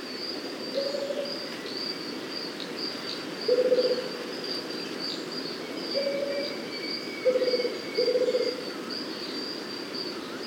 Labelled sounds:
Rufous-capped Motmot (Baryphthengus ruficapillus)
- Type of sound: song